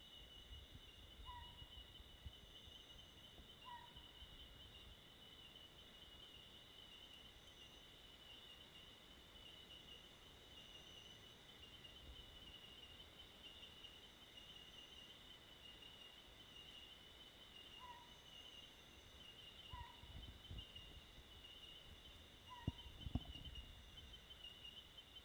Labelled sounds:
Sao Tome Scops Owl (Otus hartlaubi)